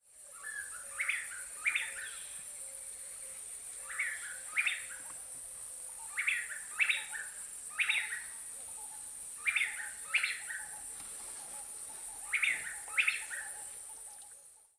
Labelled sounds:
Stone Partridge (Ptilopachus petrosus)
- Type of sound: song
- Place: Killy, Foni Bintang Karenai, Brikama, Gambia
- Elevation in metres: 10
- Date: 2023-11-19 18:00